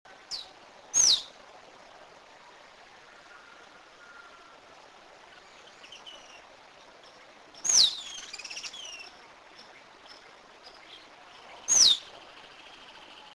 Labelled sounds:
Rose-throated Becard (Pachyramphus aglaiae)
- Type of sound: call
- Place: UCA Tierra y Agua, Granada, Nicaragua
- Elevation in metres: 250
- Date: 2011-07-23 06:30